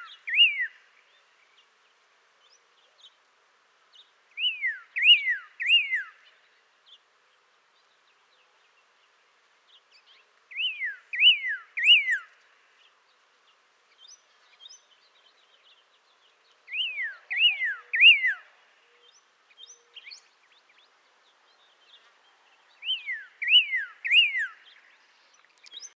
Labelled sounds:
Pyrrhuloxia (Cardinalis sinuatus)
- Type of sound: song